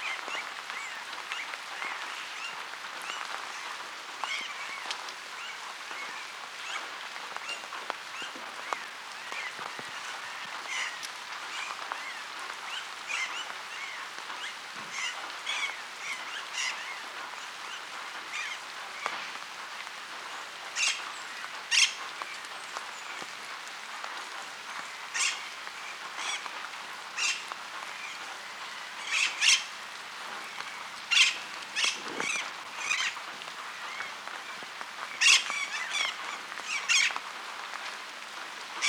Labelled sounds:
Austral Parakeet (Enicognathus ferrugineus)